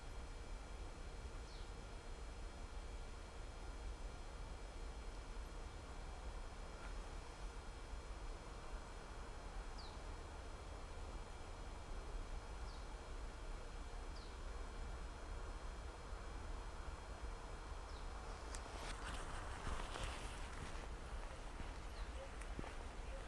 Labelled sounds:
Marsh Tit (Poecile palustris)
- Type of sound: call